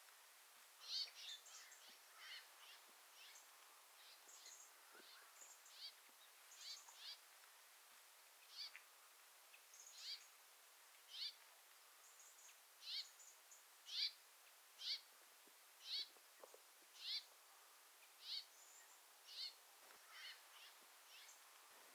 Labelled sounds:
Brambling (Fringilla montifringilla)
- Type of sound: flight call
- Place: Oosterend Terschelling, Terschelling, Friesland, Netherlands
- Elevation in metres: 0
- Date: 2016-09-18 07:37